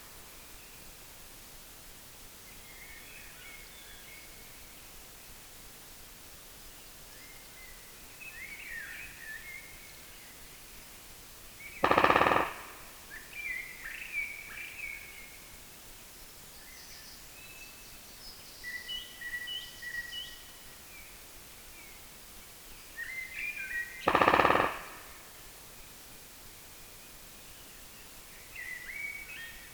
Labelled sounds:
Great Spotted Woodpecker (Dendrocopos major)
- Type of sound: drumming